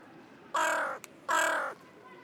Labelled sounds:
Carrion Crow (Corvus corone)
- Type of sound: alarm call
- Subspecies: corone
- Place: Jardin des Plantes, Paris, Paris, Île-de-France, France
- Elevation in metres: 40
- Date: 2019-12-14 17:00
- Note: Alice (nesting female) in territorial display against neighbours and trespassers Chad and Daphne. Distance: >5m Equipment: Tascam DR-100mkIII + Sennheiser ME66/K6 + Rycote Super Softie Edits: none